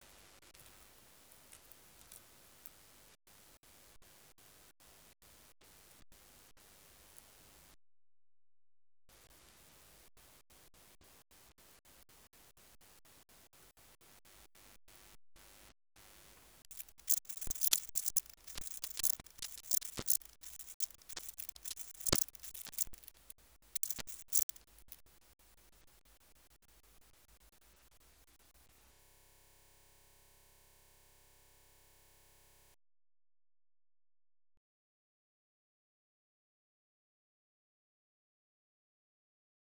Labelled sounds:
Stauroderus scalaris
- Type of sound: female song
- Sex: female
- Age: adult
- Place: M.Rotondo, Scanno, Abruzzi, 1995-07, Italy
- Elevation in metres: 1800
- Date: 1995-08-10 22:55
- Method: studio recording
- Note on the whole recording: storingen, 3 maagden reageren op elkaar, setting:5, social: ff